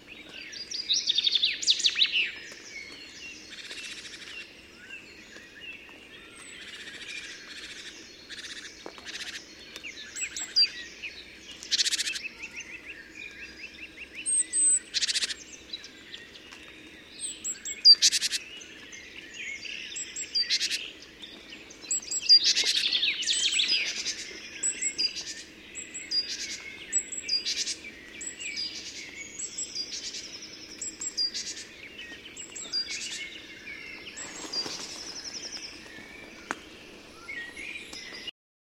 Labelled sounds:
Eurasian Wren (Troglodytes troglodytes)
- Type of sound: song